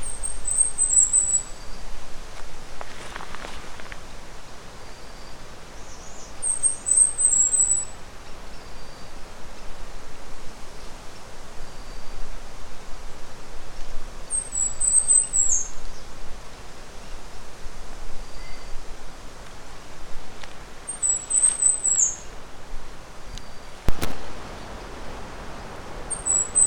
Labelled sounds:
Chestnut-crowned Warbler (Phylloscopus castaniceps)
- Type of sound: song